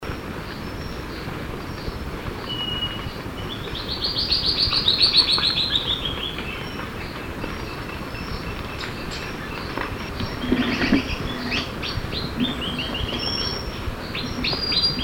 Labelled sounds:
Scaly-throated Leaftosser (Sclerurus guatemalensis)
- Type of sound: song
- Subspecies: salvini
- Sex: male
- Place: Guayas: 13.5 km N Salanguillo, Ecuador
- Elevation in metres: 620
- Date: 1992-07-17 17:15